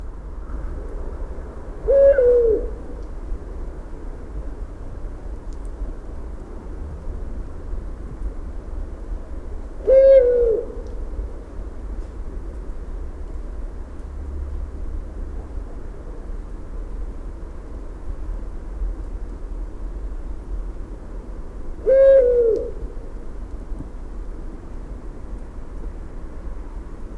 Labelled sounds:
Eurasian Eagle-Owl (Bubo bubo)
- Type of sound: song
- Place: Jönköping, Jönköpings län, Sweden
- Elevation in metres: 220
- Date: 2015-02-09 17:30